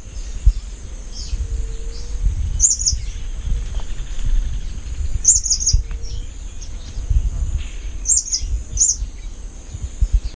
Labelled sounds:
Olive-spotted Hummingbird (Talaphorus chlorocercus)
- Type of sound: song